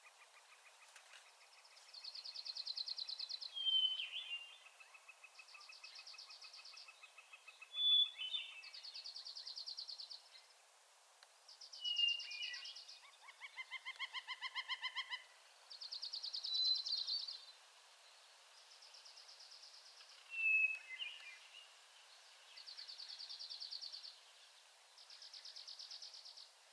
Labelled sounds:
Northern Flicker (Colaptes auratus)